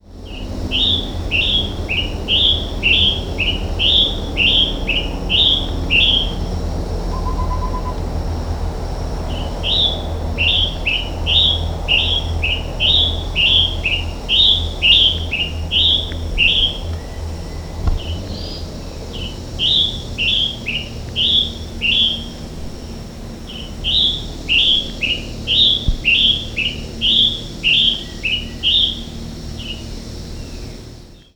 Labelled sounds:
Yellow-bellied Bulbul (Alophoixus phaeocephalus)
- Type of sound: song
- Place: Ban Nai Chong 'pylon line forest', Thailand
- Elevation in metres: 80
- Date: 1990-05-06